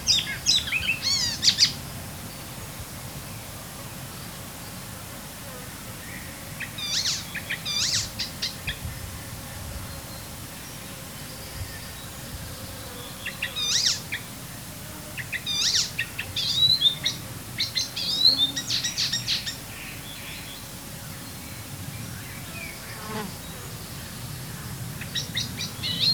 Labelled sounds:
Icterine Warbler (Hippolais icterina)
- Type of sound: song